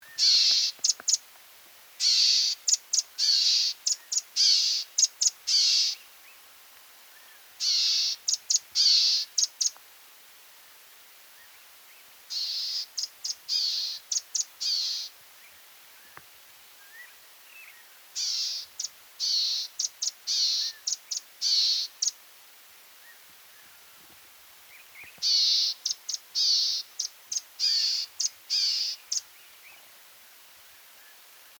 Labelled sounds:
Black-tailed Gnatcatcher (Polioptila melanura)
- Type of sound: call
- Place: Cibola, La Paz County, Arizona, United States
- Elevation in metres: 70
- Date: 2020-04-20 06:00